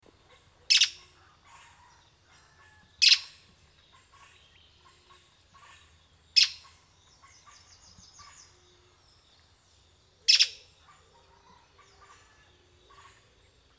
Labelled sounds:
Streak-capped Treehunter (Thripadectes virgaticeps)
- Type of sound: call
- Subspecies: sclateri
- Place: El 18, Valle del Cauca, Colombia
- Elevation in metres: 1800
- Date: 2010-06-24 08:00